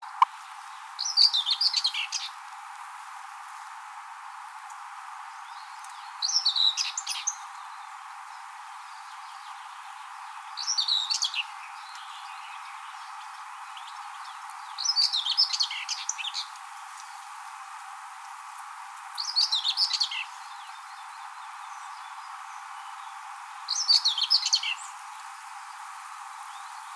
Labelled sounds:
Common Whitethroat (Curruca communis)
- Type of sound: song
- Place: Cheboksary, gorod Cheboksary, Республика Чувашская - Чувашия, Russian Federation
- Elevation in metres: 190
- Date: 2016-05-14 08:00